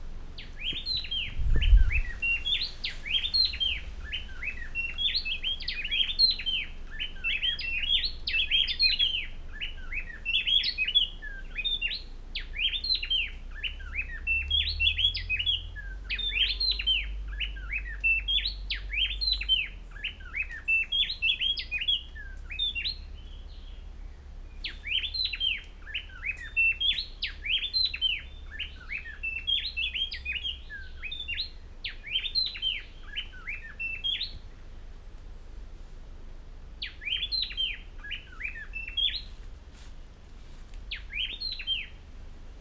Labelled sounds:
Grey-breasted Wood Wren (Henicorhina leucophrys)
- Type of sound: song
- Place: Fortuna Forest Reserve, Chiriquí, Panama
- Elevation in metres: 1000
- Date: 2017-04-29 09:29